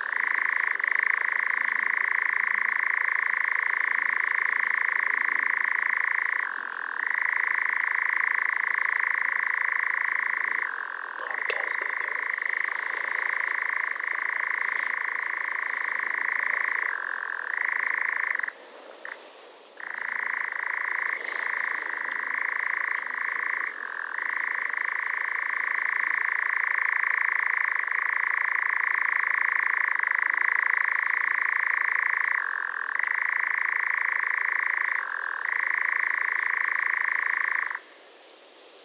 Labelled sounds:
European Nightjar (Caprimulgus europaeus)
- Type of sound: song